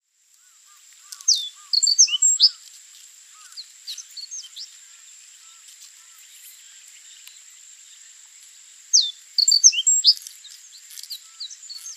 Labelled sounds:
Japanese Reed Bunting (Emberiza yessoensis)
- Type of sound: song
- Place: Sasagawa Station (near Tonosho), Chiba Prefecture, Japan
- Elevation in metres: 0
- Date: 2014-08-24 09:00